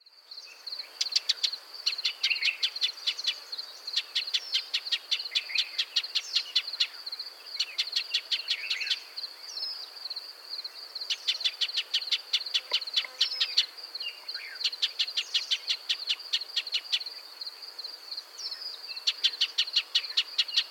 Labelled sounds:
Shining Sunbird (Cinnyris habessinicus)
- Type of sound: call, song
- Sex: male
- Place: Ayn Hamran, Dhofar Governorate, Oman
- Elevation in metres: 110
- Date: 2017-11-25 06:15
- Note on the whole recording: Bird at the top of a fig tree at dawn. Same bird as on XC395615. Recording equipment : Olympus LS-12 + Sennheiser ME66 Sound editing : Light high pass filtering with Audacity